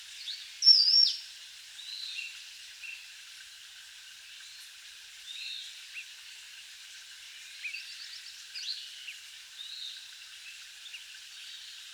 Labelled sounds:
Greenish Elaenia (Myiopagis viridicata)
- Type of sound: song
- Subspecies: viridicata
- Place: San Pablo Etla, San Pablo Etla, Oaxaca, Mexico
- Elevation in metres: 1600
- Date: 2022-06-18 08:42
- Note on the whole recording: wildtronics mono amplified Tascam Dr05 stream noise in BG